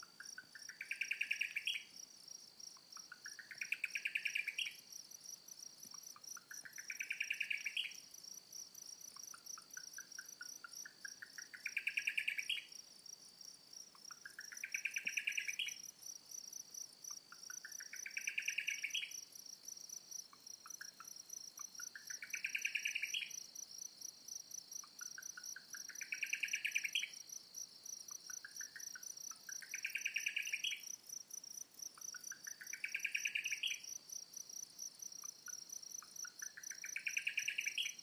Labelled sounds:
Buff-collared Nightjar (Antrostomus ridgwayi)
- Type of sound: song
- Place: Coronado National Forest (near Green Valley), Pima, Arizona, United States
- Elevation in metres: 1300
- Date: 2013-07-08 20:05
- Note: Male was singing on territory near potential nest site. One of his singing perches was close to our position. The entire recording is 1:45, trimmed down to the cleanest 38 seconds. The bird was seen flying into this position but not while recording was made